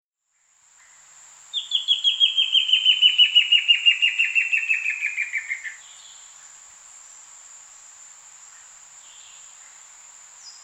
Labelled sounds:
Ash-breasted Antbird (Myrmoborus lugubris)
- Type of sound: song
- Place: Padre Island near Cumaceba lodge, Loreto, Peru
- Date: 2010-07-29 8:30